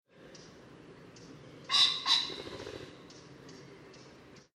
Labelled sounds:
Common Pheasant (Phasianus colchicus)
- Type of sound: song
- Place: Moerbeke, Oost-Vlaanderen, Belgium
- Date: 2007-04-28 13:00